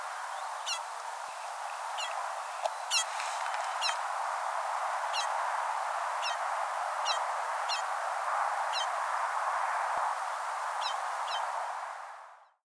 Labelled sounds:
Trumpeter Finch (Bucanetes githagineus)
- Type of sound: flight call
- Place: Los Filabres-Tabernas (near Tabernas), Almería, Andalucía, Spain
- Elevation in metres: 340
- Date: 2017-04-06 17:00